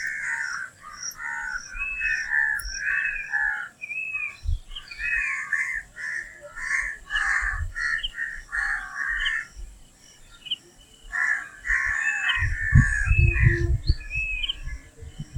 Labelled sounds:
Grey-bellied Cuckoo (Cacomantis passerinus)